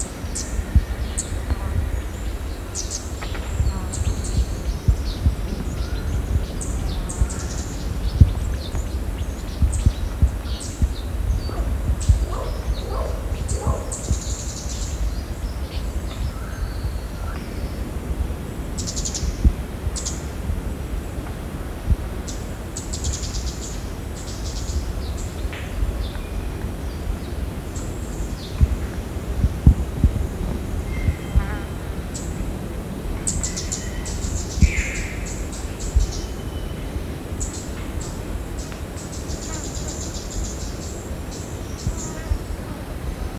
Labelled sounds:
Mottled Flowerpecker (Dicaeum tristrami)